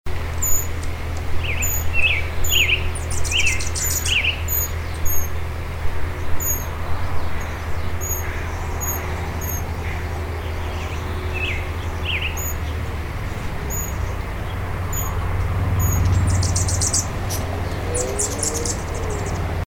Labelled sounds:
Anna's Hummingbird (Calypte anna)
- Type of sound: call
- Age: nestling
- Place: Swan Lake, Victoria, Vancouver Island, BC, Canada
- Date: 2012-07-04 20:04